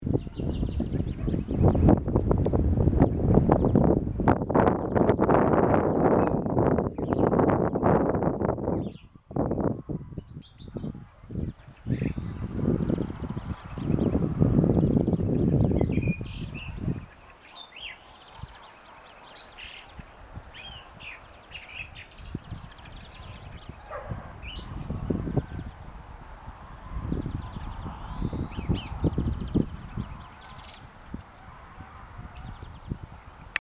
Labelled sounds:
Song Thrush (Turdus philomelos)
- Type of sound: song
- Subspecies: philomelos
- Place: Toky, Pidvolochys'kyi district, Ternopil's'ka oblast, Ukraine
- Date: 2019-03-24 18:52